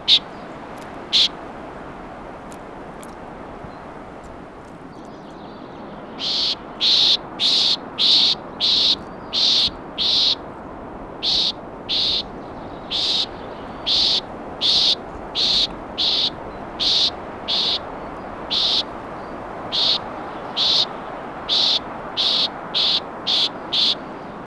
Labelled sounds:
Corsican Nuthatch (Sitta whiteheadi)
- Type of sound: alarm call